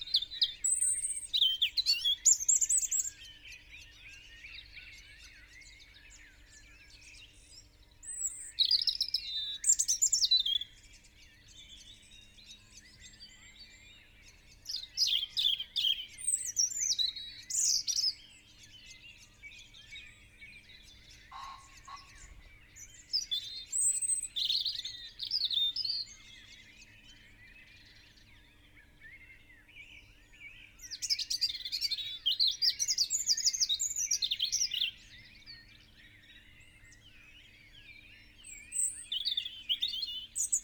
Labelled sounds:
European Robin (Erithacus rubecula)
- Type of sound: song